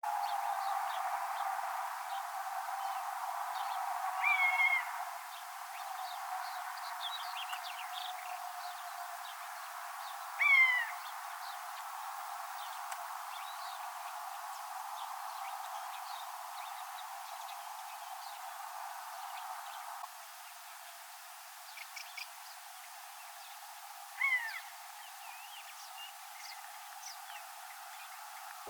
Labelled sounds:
Long-legged Buzzard (Buteo rufinus)
- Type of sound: alarm call, flight call
- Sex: female
- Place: Yrgyz District, Aktobe, Kazakhstan
- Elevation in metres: 120
- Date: 2014-05-16 18:30